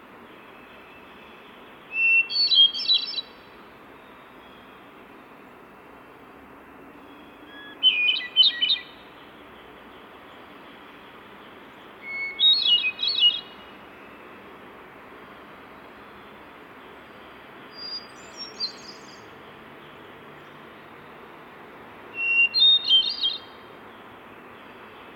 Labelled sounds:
Hermit Thrush (Catharus guttatus)
- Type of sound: song